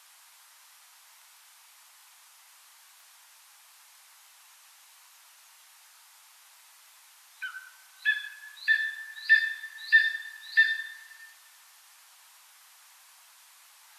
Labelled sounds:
Lesser Spotted Eagle (Clanga pomarina)
- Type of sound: call